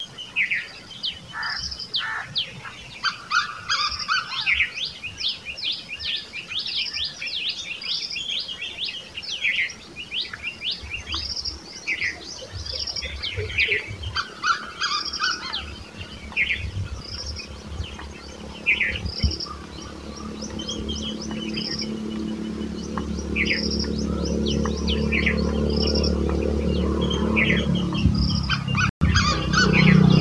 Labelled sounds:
Grey Junglefowl (Gallus sonneratii)
- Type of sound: song
- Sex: male
- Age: adult
- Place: Peringassery, Theni, Tamil Nadu, India
- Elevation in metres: 440
- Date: 2021-04-11 07:00